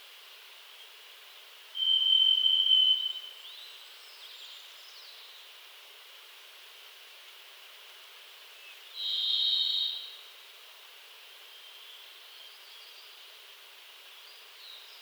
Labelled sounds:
Varied Thrush (Ixoreus naevius)
- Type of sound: song